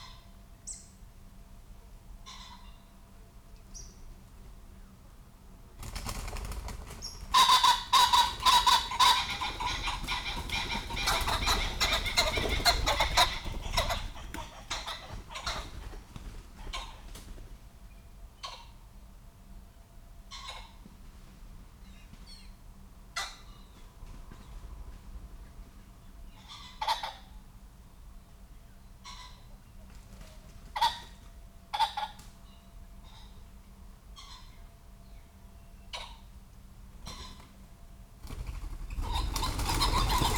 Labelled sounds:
Common Pheasant (Phasianus colchicus)